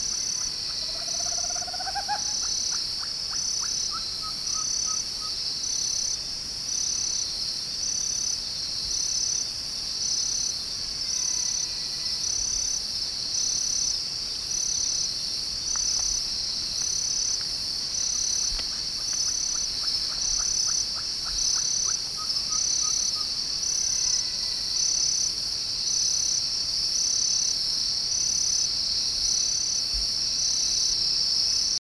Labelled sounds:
Tropical Screech Owl (Megascops choliba)
- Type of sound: song